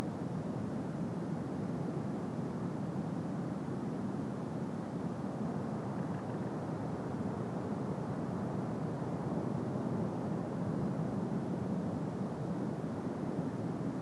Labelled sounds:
Common Moorhen (Gallinula chloropus)
- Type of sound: nocturnal flight call
- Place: Tacumshane, Wexford, County Wexford, Ireland
- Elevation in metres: 0
- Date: 2022-03-08 23:30